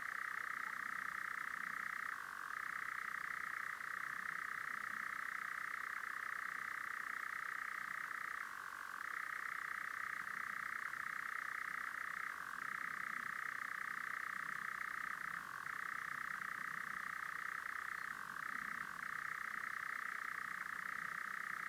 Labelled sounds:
European Nightjar (Caprimulgus europaeus)
- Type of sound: song